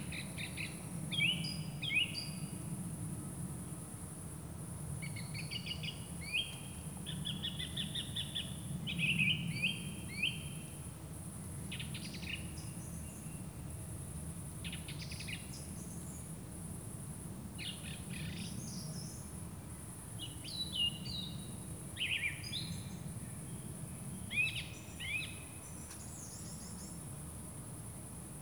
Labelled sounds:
Song Thrush (Turdus philomelos)